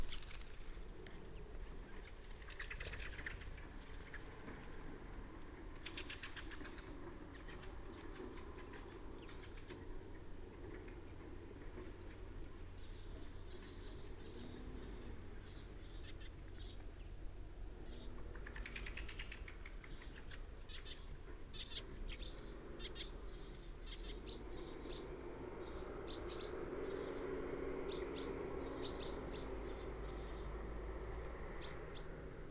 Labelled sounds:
Fieldfare (Turdus pilaris)
- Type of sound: call, flight call, wing beats
- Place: Ryedale District (near West Lutton), North Yorkshire, England, United Kingdom
- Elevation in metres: 100
- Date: 2021-12-12 08:04